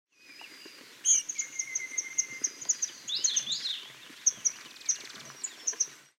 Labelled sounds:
Olive-backed Pipit (Anthus hodgsoni)
- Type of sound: call
- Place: Upper Mandala road, Arrunachal Pradesh, India
- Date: 2018-04-05 08:00
- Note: Calls in flight, two call types